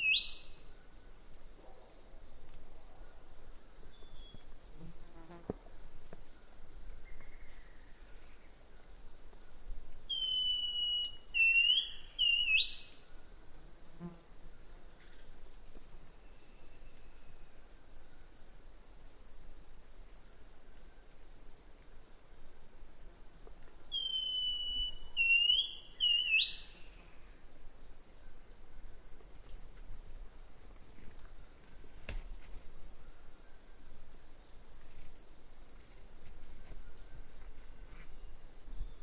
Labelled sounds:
Brown-winged Schiffornis (Schiffornis turdina)
- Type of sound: song